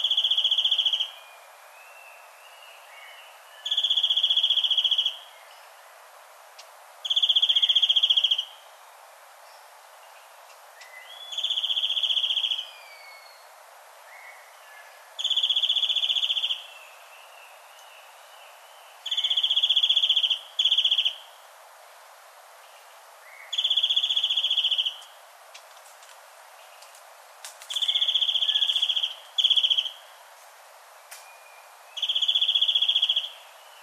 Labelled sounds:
Trilling Gnatwren (Ramphocaenus melanurus)
- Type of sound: song